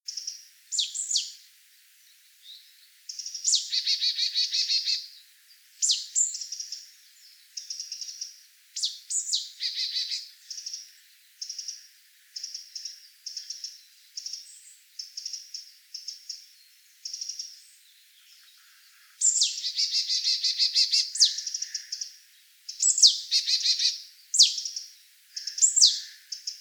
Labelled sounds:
Marsh Tit (Poecile palustris)
- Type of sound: alarm call
- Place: Germany Augsburg-Siebentischwald-near Siebenbrunn, Germany
- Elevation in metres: 488
- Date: 2011-07-11 08:00